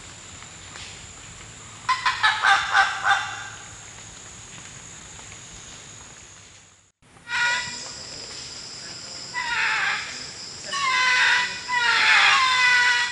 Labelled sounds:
Red-throated Caracara (Ibycter americanus)
- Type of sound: call